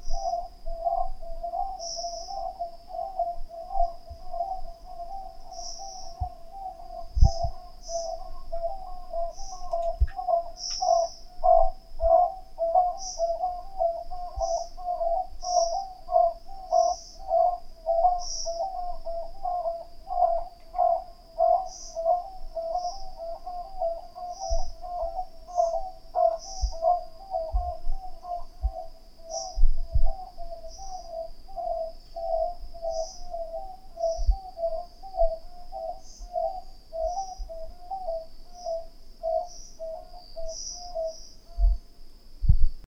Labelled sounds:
Toucan Barbet (Semnornis ramphastinus)
- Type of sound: song